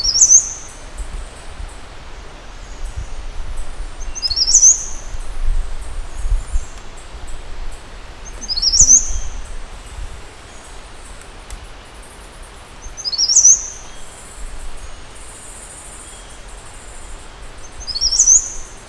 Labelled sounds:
Cabanis's Wren (Cantorchilus modestus)
- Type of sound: call